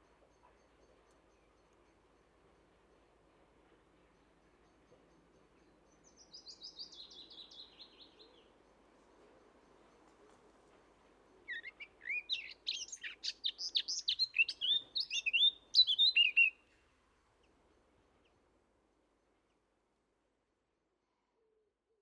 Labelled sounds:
Eurasian Blackcap (Sylvia atricapilla)
- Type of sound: song